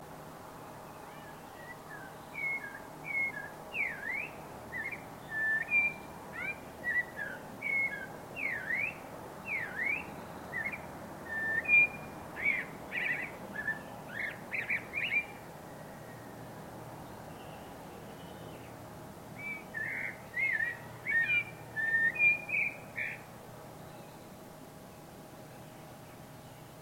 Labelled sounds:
Common Blackbird (Turdus merula)
- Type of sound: song
- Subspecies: mauritanicus
- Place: Douar Derkaoua, Province d'Errachidia, Drâa-Tafilalet, Morocco
- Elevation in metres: 750
- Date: 2017-04-06 07:00